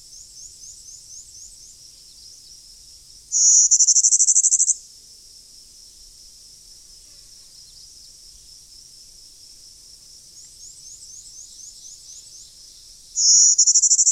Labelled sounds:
Golden-winged Warbler (Vermivora chrysoptera)
- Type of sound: song